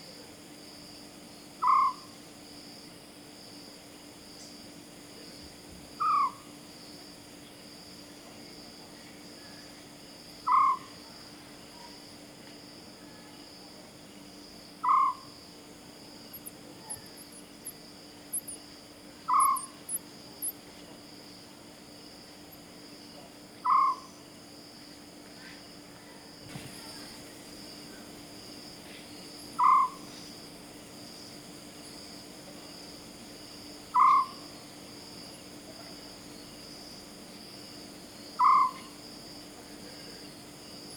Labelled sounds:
African Scops Owl (Otus senegalensis)
- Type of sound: song